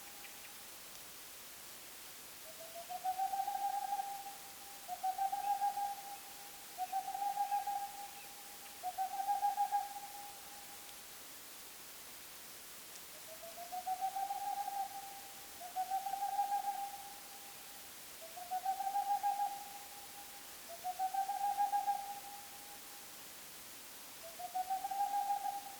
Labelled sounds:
Boreal Owl (Aegolius funereus)